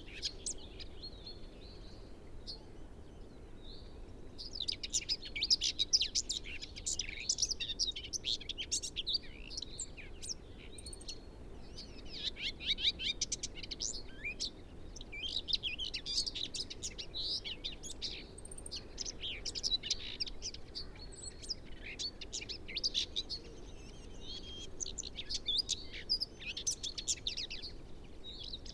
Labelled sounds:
Common Whitethroat (Curruca communis)